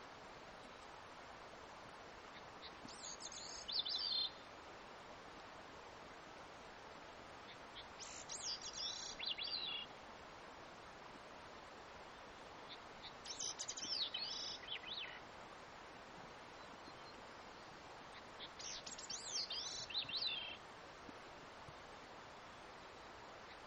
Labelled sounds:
Grey-cheeked Thrush (Catharus minimus)
- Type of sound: song